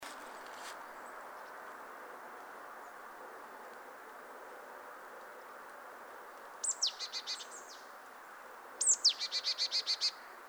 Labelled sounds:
Marsh Tit (Poecile palustris)
- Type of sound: call
- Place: Northaw, Herts, United Kingdom
- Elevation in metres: 120
- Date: 2016-12-14 09:15